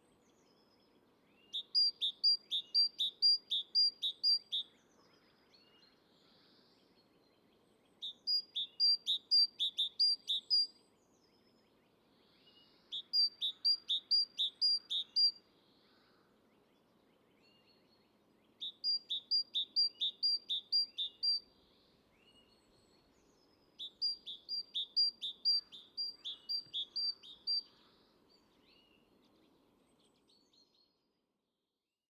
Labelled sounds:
Great Tit (Parus major)
- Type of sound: song